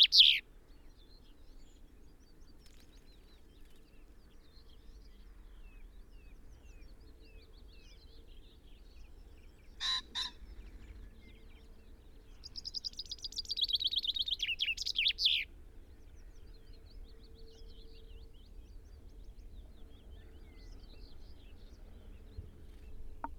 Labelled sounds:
Common Chaffinch (Fringilla coelebs)